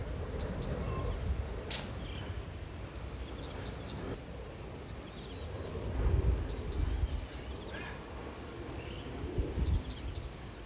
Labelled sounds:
Yellow-bellied Prinia (Prinia flaviventris)
- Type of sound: call
- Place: Shapo Suburbs Wetland Park, Haikou, Hainan, China
- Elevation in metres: 20
- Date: 2024-02-05 12:00